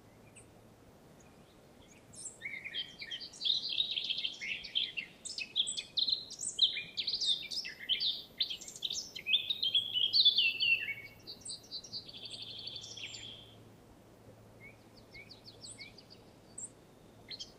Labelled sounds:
Eurasian Blackcap (Sylvia atricapilla)
- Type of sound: song